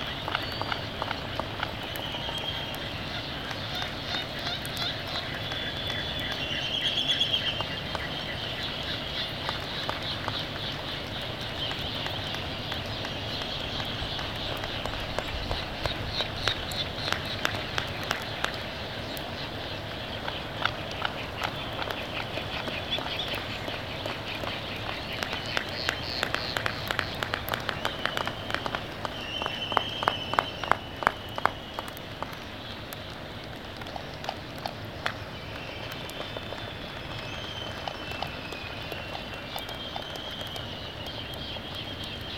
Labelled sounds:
Laysan Albatross (Phoebastria immutabilis)